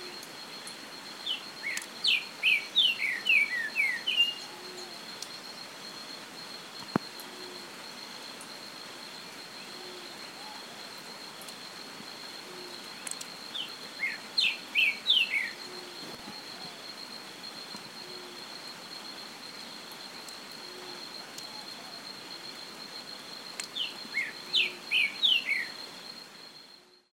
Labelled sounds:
Streaked Saltator (Saltator striatipectus)
- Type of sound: song